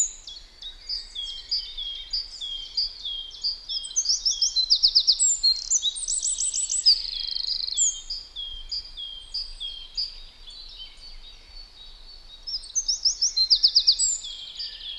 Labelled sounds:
Eurasian Wren (Troglodytes troglodytes)
- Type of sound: song